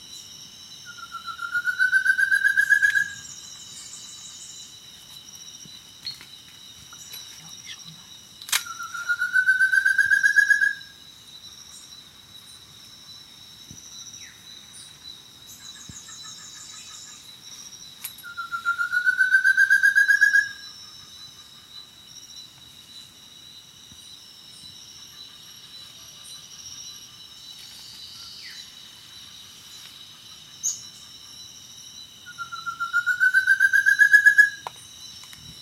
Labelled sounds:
Thicket Antpitta (Hylopezus dives)
- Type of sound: song
- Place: La Fortuna (near El Castillo), San Carlos, Provincia de Alajuela, Costa Rica
- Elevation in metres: 650
- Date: 2019-03-19 16:00